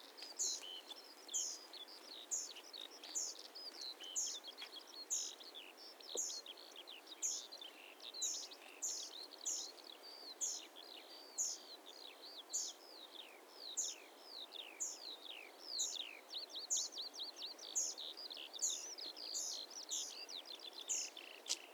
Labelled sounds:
Yellowhammer (Emberiza citrinella)
- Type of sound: call
- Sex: male
- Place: Gmina Rydzyna (near Dąbcze), leszczyński, Wielkopolskie, Poland
- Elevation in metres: 90
- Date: 2020-06-16 18:57